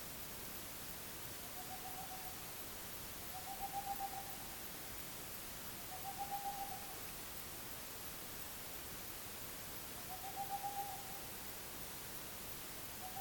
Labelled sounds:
Boreal Owl (Aegolius funereus)